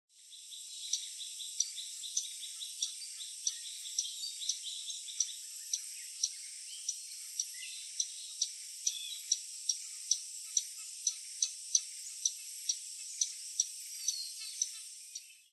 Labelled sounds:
Plain Flowerpecker (Dicaeum minullum)
- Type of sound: call
- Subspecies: borneanum
- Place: The Gap, Selangor, Malaysia
- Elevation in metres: 850
- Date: 2021-05-05 12:30